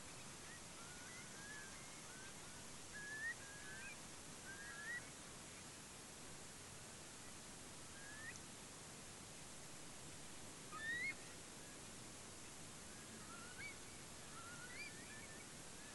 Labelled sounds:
Eurasian Curlew (Numenius arquata)
- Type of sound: nocturnal flight call